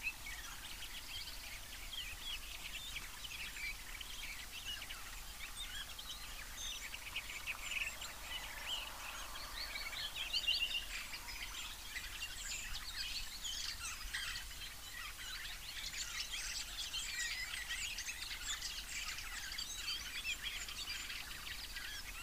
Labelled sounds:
Redwing (Turdus iliacus)